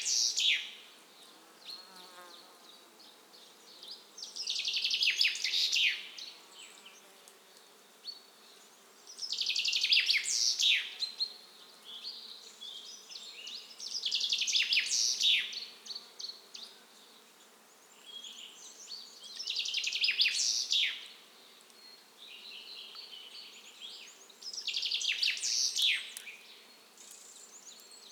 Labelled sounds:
Common Chaffinch (Fringilla coelebs)
- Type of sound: song